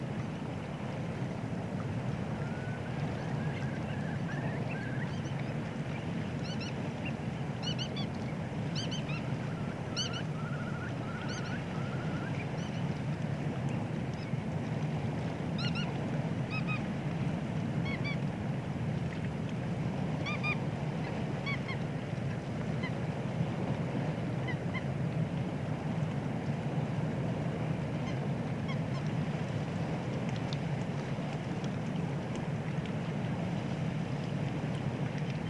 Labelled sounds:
Bar-tailed Godwit (Limosa lapponica)
- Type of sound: nocturnal flight call
- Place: Barleycove, County Cork, Ireland
- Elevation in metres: 0
- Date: 2022-10-31 02:30